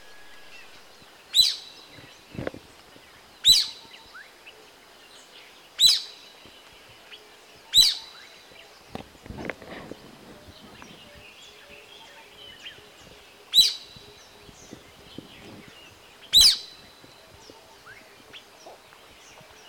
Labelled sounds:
Naked-faced Barbet (Gymnobucco calvus)
- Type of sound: call
- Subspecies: vernayi
- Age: adult
- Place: Konda (near Roça Alto Minho), Conda, Kwanza-Sul, Angola
- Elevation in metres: 850
- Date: 2018-05-19 09:00
- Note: A group of about 5 birds were sunning and calling in the canopy of a tall forest